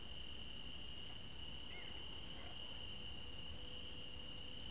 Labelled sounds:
Little Bittern (Ixobrychus minutus)
- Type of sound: nocturnal flight call
- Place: Arrondissement de Carpentras (near Mazan), Vaucluse, Provence-Alpes-Côte d'Azur, France
- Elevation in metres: 200
- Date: 2023-07-28 01:00